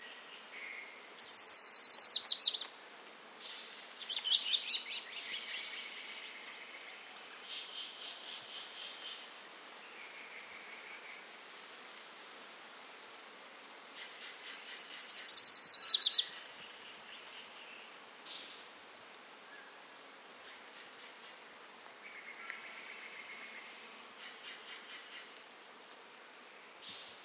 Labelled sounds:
Lucy's Warbler (Leiothlypis luciae)
- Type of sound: begging call, call, song
- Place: Bill Williams River NWR, Arizona, United States
- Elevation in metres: 150
- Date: 2014-04-28 08:20
- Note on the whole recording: Begging calls starting at 0:29